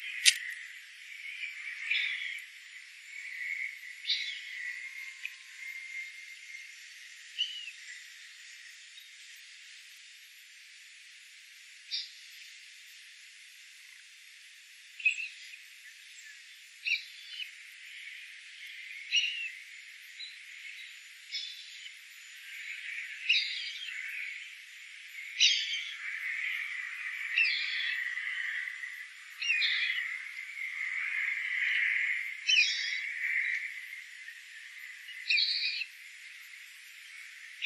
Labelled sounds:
Water Rail (Rallus aquaticus)
- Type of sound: call
- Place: L'Horta de València (near Llocnou de la Corona), Valencia, Comunidad Valenciana, Spain
- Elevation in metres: 0
- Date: 2016-09-04 21:00
- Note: At dusk, don't know